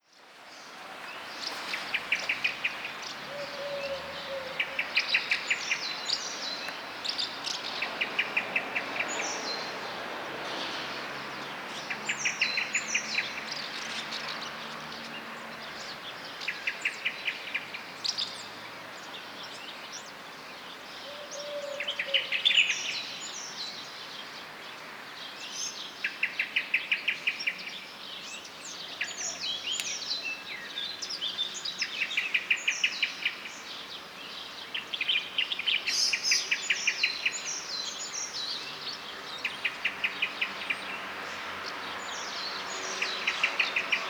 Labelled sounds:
Common Blackbird (Turdus merula)
- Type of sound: call
- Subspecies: mauritanicus
- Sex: male
- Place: Bizerte, Bizerte North, Gouvernorat de Bizerte, Tunisia
- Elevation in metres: 0
- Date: 2015-05-12 07:00
- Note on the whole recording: A male on a lawn. Call of a young right after the Bulbul at 00:35. High-pass filtered (1000Hz, 6dB)